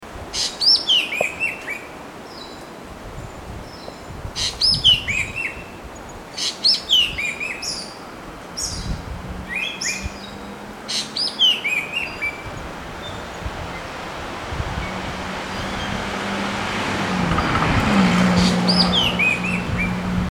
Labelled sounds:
Balicassiao (Dicrurus balicassius)
- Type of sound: call
- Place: Subic Bay, Luzon, Philippines
- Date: 2001-01-01
- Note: bird calling possibly in alarm